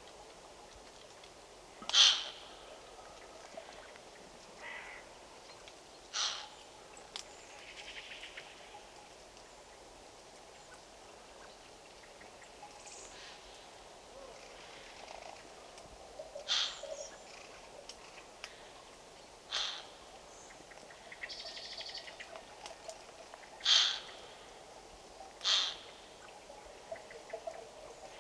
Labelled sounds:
Eurasian Jay (Garrulus glandarius)